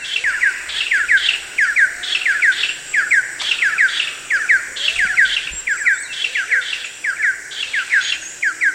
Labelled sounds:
Pied Cuckooshrike (Coracina bicolor)
- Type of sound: song
- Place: Bogani Nani Wartabone National Park, Sulawesi, Indonesia
- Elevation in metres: 360
- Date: 2013-09-23 15:30
- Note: A pair seen at the edge of the forest after playback of XC152009